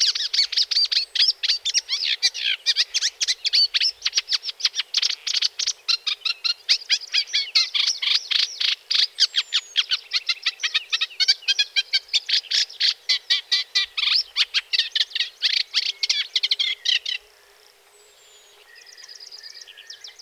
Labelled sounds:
Eurasian Reed Warbler (Acrocephalus scirpaceus)
- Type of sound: song